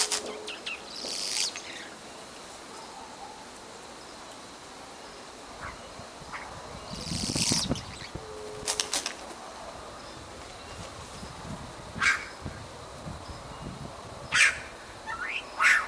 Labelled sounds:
Red-rumped Cacique (Cacicus haemorrhous)